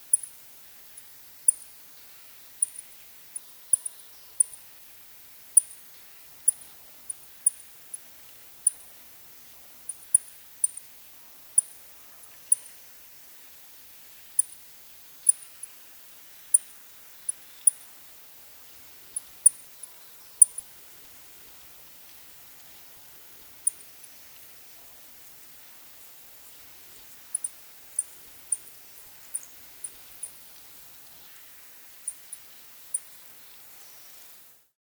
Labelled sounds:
Song Sparrow (Melospiza melodia)
- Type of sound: call